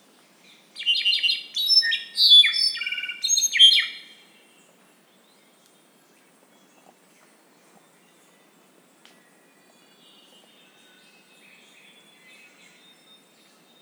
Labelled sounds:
Slate-colored Solitaire (Myadestes unicolor)
- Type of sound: song